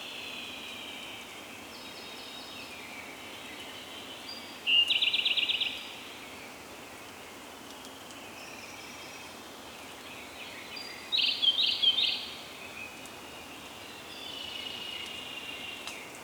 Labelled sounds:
Siberian Blue Robin (Larvivora cyane)